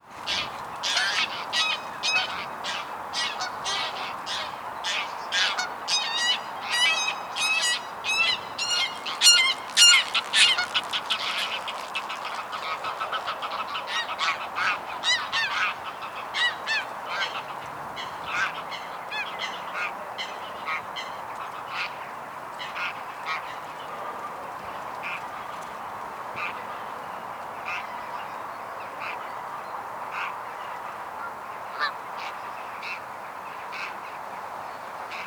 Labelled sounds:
Greylag Goose (Anser anser)
- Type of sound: call, flight call
- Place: Coombe Country park, Coventry, Warwickshire, England, United Kingdom
- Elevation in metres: 80
- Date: 2021-03-17 17:04